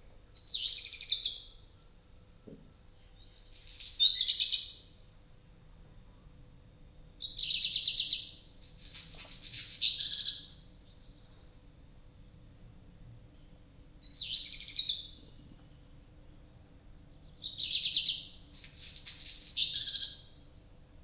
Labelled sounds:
Black Redstart (Phoenicurus ochruros)
- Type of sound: song